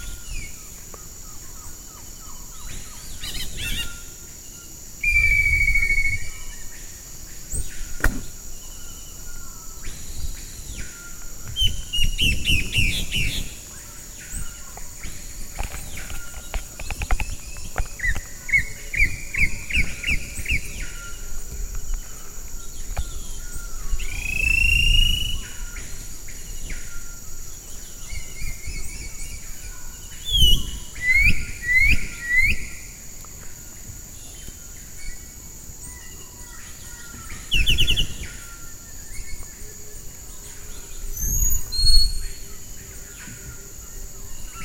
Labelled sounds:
Lawrence's Thrush (Turdus lawrencii)
- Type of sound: song